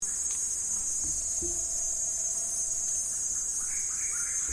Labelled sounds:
Yellow-spotted Barbet (Buccanodon duchaillui)
- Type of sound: song
- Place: Mbam et Djerem National Park, second camp, forest transect, ecotone savanna-forest, Cameroon
- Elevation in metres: 800
- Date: 2019-03-04 18:00
- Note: Same male as XC468004. But 6 minutes later